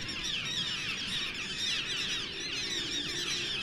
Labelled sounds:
Common Tern (Sterna hirundo)
- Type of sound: call, colony calls
- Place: Plymouth Beach, Plymouth, Plymouth County, Massachusetts, United States
- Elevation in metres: 0
- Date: 2010-07-13